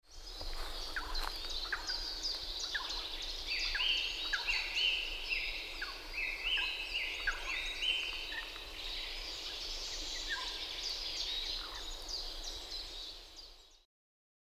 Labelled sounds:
Eurasian Jay (Garrulus glandarius)
- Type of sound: call
- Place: Gmina Iłowo-Osada (near Iłowo-Osada), Działdowo County, Warmian-Masurian Voivodeship, Poland
- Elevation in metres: 160
- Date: 2017-04-08 08:00